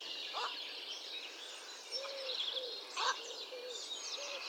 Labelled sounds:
Black-crowned Night Heron (Nycticorax nycticorax)
- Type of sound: flight call
- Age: adult
- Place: Petit-Mars, Loire-Atlantique, Pays de la Loire, France
- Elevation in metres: 10
- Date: 2022-04-30 08:41